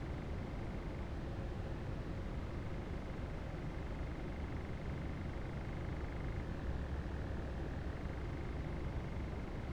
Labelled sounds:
European Nightjar (Caprimulgus europaeus)
- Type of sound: song
- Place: Amersfoort, Amersfoort, Utrecht, Netherlands
- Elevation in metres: 30
- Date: 2019-07-24 05:56